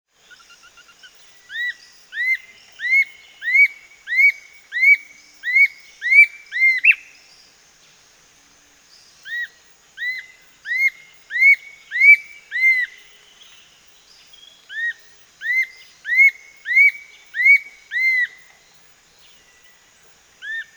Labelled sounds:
Ochraceous Attila (Attila torridus)
- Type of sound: song
- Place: Humedal del Yalare, Esmeraldas, Ecuador
- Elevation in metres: 30
- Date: 2012-02-22 10:30